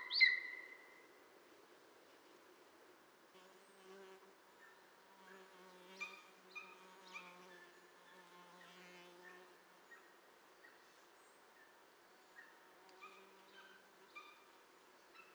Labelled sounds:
Golden Eagle (Aquila chrysaetos)